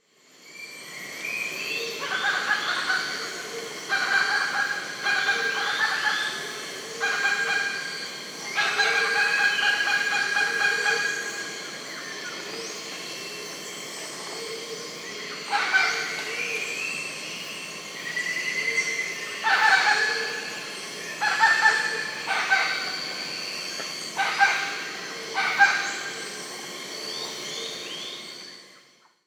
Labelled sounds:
Sulawesi Hornbill (Rhabdotorrhinus exarhatus)
- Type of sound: call
- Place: Sulawesi: Tangkoko lowlands, Indonesia
- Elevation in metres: 30
- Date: 2018-05-03 09:30